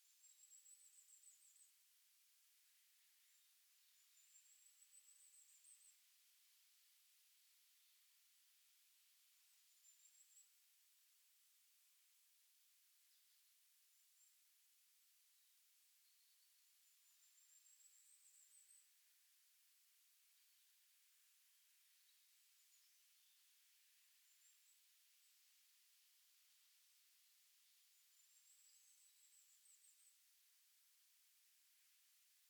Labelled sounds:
Common Firecrest (Regulus ignicapilla)
- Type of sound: call
- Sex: male
- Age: adult
- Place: Saint-Pierre-Quiberon, Morbihan, Bretagne, France
- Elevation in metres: 10
- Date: 2019-11-01 16:50
- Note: A male firecrest is calling in front of me, at less than 3 meters. He stay in the same tree, in the same place for 10 minutes, constantly calling and finally goes. High pass at 3500hz and 12dB, +5dB